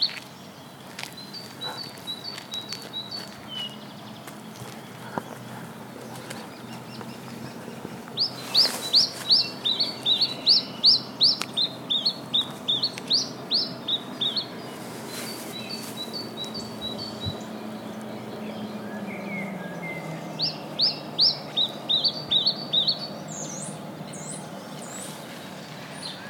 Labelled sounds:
Common Chiffchaff (Phylloscopus collybita)